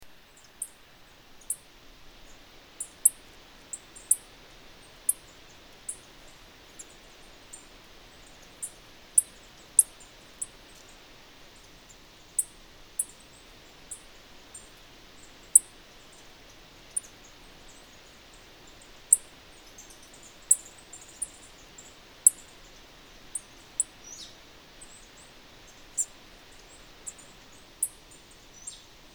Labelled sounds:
White-browed Hemispingus (Kleinothraupis auricularis)
- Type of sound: call
- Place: Puente Carrizales area, Satipo Road, Junin, Peru
- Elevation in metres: 2800
- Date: 2011-10-01 09:00